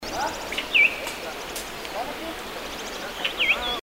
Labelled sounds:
Crested Drongo (Dicrurus forficatus)
- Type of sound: call
- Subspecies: forficatus
- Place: Parc Mosa, Ifaty, Toliara, Madagascar
- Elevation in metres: 20
- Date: 2013-11-05 05:30